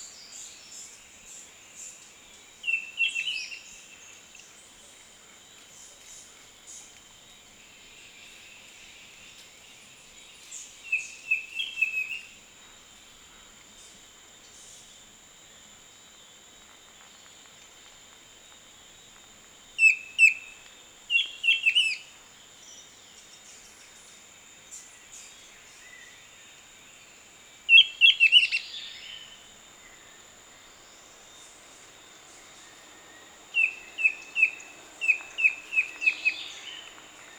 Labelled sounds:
Grey-collared Becard (Pachyramphus major)
- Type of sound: song